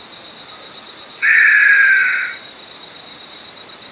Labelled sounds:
Golden-green Woodpecker (Piculus chrysochloros)
- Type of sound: song
- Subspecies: laemostictus
- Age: adult
- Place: Taquaral de Goiás, Taquaral de Goiás, Goiás, Brazil
- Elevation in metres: 750
- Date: 2022-05-27 6:32